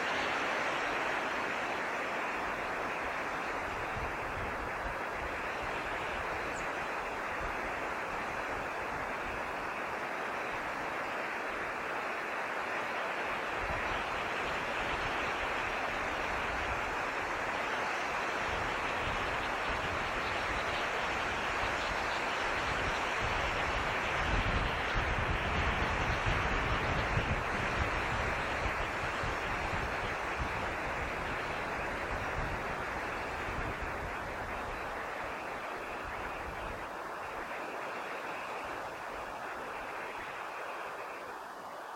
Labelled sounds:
Semicollared Flycatcher (Ficedula semitorquata)
- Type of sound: song